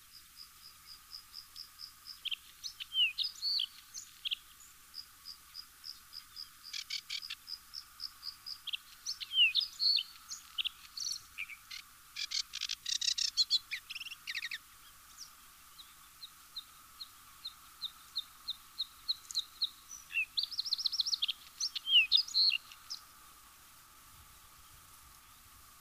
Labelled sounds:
Bluethroat (Luscinia svecica)
- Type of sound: song